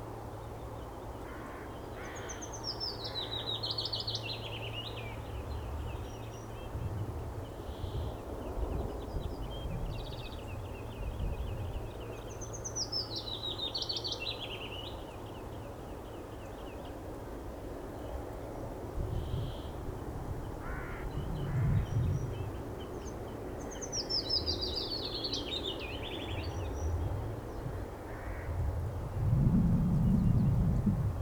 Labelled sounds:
Willow Warbler (Phylloscopus trochilus)
- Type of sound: song